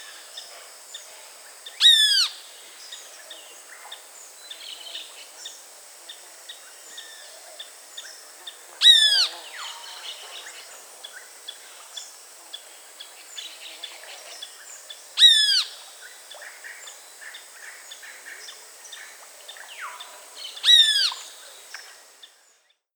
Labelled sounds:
Great Kiskadee (Pitangus sulphuratus)
- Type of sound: call
- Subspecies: sulphuratus
- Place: Sani Lodge, Sucumbíos, Ecuador
- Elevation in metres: 240
- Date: 2019-05-10 08:00